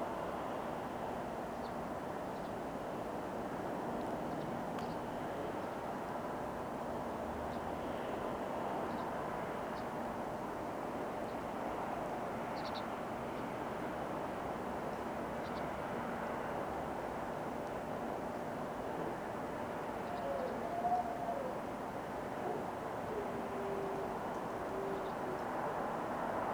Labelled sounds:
White Wagtail (Motacilla alba)
- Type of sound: nocturnal flight call
- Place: Arrondissement de Meaux (near Mouroux), Seine-et-Marne, Île-de-France, France
- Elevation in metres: 110
- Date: 2024-03-05 05:03